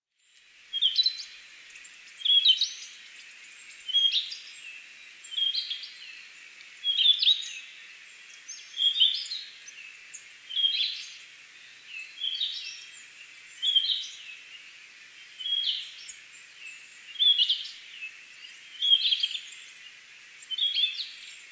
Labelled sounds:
Glossy-black Thrush (Turdus serranus)